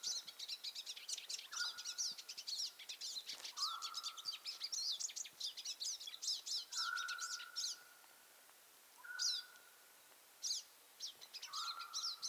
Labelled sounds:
Pine Siskin (Spinus pinus)